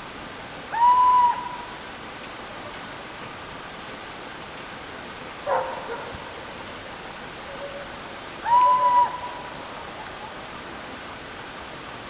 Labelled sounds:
Little Owl (Athene noctua)
- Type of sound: song